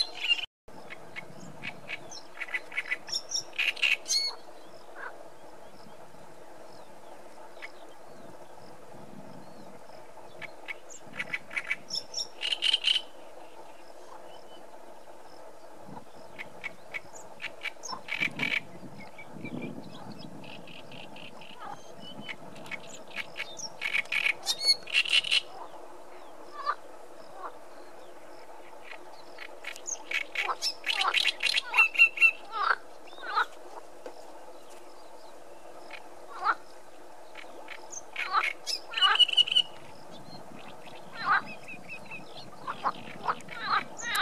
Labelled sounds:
Great Reed Warbler (Acrocephalus arundinaceus)
- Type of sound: song